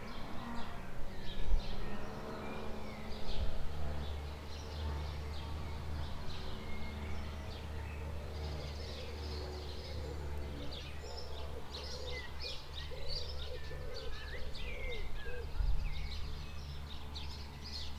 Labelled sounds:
Common Wood Pigeon (Columba palumbus)
- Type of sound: song